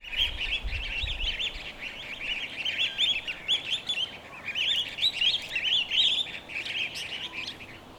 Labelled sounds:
Collared Finchbill (Spizixos semitorques)
- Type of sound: song
- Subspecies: cinereicapillus
- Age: adult
- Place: Taiwan, Kaohsiung City
- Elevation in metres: 20
- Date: 2013-02-11 16:41
- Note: Agitated song of 2+ individuals, with sounds between 1,500-4,000Hz